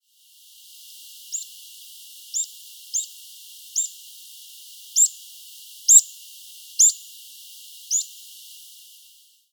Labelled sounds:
Meadow Pipit (Anthus pratensis)
- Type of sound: flight call
- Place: Helmsand, Elpersbuettel, Dithmarschen, Germany
- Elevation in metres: 0
- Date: 2012-11-19 15:38
- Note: Sound trapped at the shore of the wadden sea